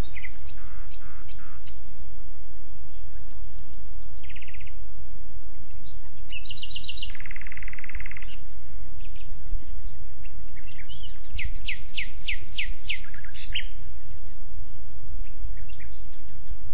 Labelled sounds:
Common Nightingale (Luscinia megarhynchos)
- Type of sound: song